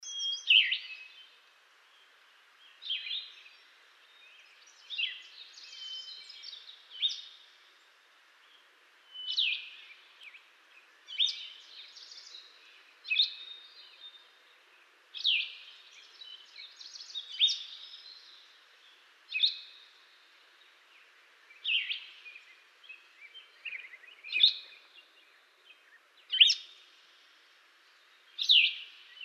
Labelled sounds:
Plumbeous Vireo (Vireo plumbeus)
- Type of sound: song
- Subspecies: plumbeus
- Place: Cave Creek Canyon, Middle Fork, Chiricahua Mountains, Cochise County, Arizona, United States
- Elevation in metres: 1600
- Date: 2015-05-18 06:50
- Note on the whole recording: Same bird as recorded earlier today (hence, no 1, 2nd recording of it); some wind and I moved some, so messy at times; singing from medium height in woodland